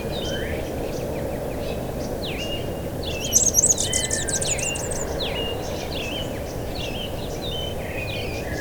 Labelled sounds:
Cinnamon-bellied Flowerpiercer (Diglossa baritula)
- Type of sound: song
- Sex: male
- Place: Botanical Garden UNAM, Mexico
- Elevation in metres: 2300
- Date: 2021-03-13 08:00
- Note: mic parabòlico ma1len 13" en Tascam DR-40X